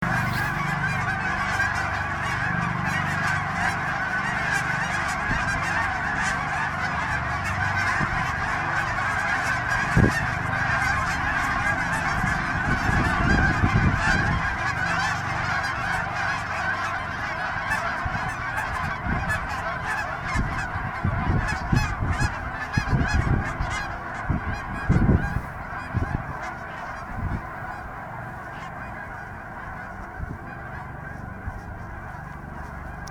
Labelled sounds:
Cackling Goose (Branta hutchinsii)
- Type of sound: flight call
- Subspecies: hutchinsii
- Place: Timnath, Larimer County, Colorado, United States
- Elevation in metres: 1500
- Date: 2015-11-21 09:00
- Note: Large homogeneous flock flying low overhead after being spooked from a nearby field by an airplane